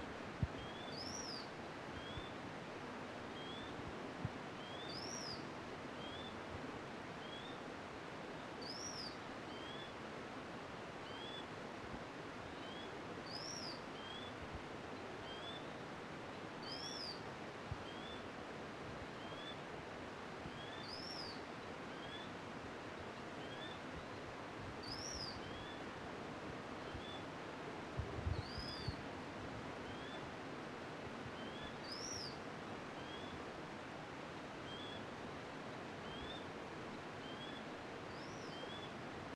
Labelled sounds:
Slaty-backed Chat-Tyrant (Ochthoeca cinnamomeiventris)
- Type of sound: song